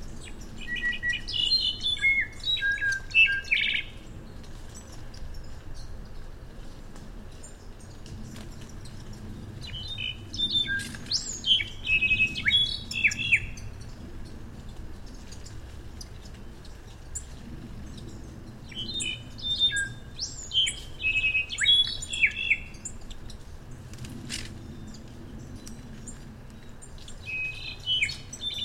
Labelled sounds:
Slate-colored Solitaire (Myadestes unicolor)
- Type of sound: call